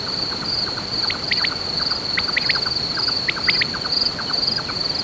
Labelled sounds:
Common Quail (Coturnix coturnix)
- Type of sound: song
- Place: Santiago (near Tavira), Tavira, Faro, Portugal
- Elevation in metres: 10
- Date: 2019-05-09 04:09